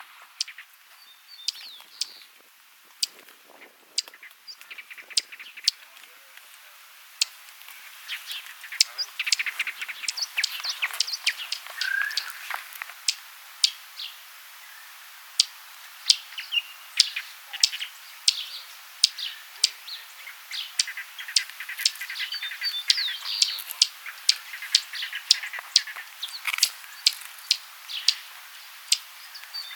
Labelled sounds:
Grey-hooded Sierra Finch (Phrygilus gayi)
- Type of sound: call
- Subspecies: gayi
- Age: adult
- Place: San José de Maipo (near Refugio lo Valdes), Cordillera, Región Metropolitana, Chile
- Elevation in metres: 2500
- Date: 2023-11-09 11:30
- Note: Regular calls from single individual feeding on ground